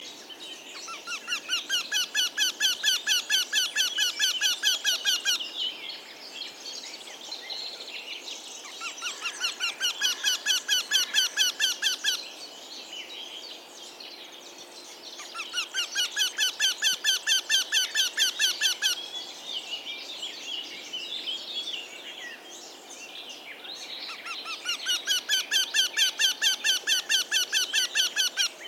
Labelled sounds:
Eurasian Wryneck (Jynx torquilla)
- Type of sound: song
- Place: Gampelen, Erlach, Bern, Switzerland
- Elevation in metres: 420
- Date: 2018-04-23 09:00